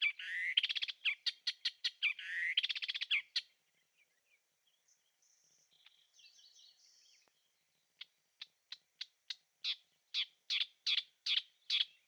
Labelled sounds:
Thick-billed Warbler (Arundinax aedon)
- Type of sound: song